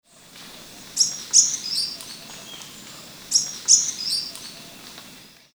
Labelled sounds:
Alagoas Tyrannulet (Phylloscartes ceciliae)
- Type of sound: canto
- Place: Mata do Pinto - Us. Serra Grande, Sao Jose da Laje-AL, Alagoas, Brazil
- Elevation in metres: 530
- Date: 2017-06-18 07:10